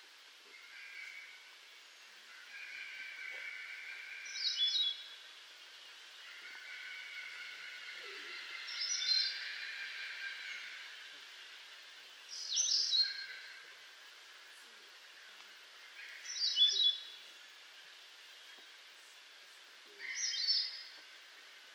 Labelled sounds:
Russet Nightingale-Thrush (Catharus occidentalis)
- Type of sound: song